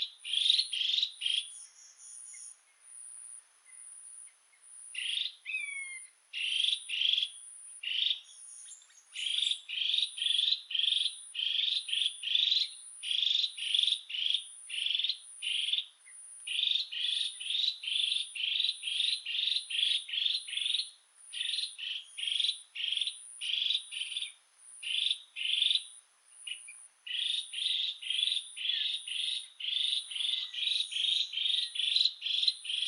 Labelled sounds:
Buff-breasted Babbler (Pellorneum tickelli)
- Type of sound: alarm call